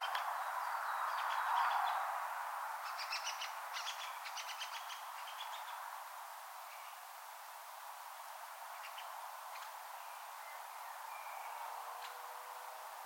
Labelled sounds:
Ring Ouzel (Turdus torquatus)
- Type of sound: call
- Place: Freudenstadt (near Baiersbronn), Karlsruhe, Baden-Württemberg, Germany
- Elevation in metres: 950
- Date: 2016-04-12 15:30